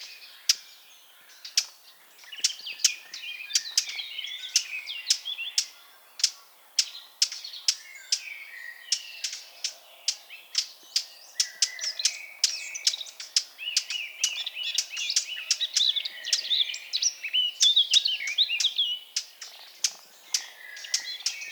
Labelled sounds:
Eurasian Blackcap (Sylvia atricapilla)
- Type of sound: call
- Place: Kiesgrube Thaining Ostseite, Landsberg am Lech (near Thaining), Oberbayern, Bayern, Germany
- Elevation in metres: 700
- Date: 2022-04-16 07:02